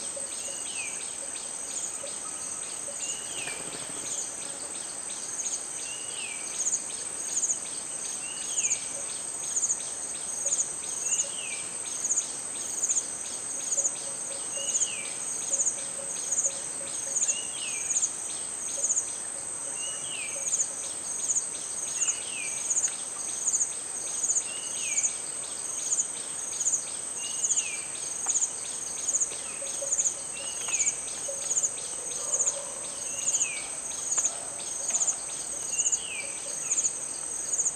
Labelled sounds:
Puff-throated Babbler (Pellorneum ruficeps)
- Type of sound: call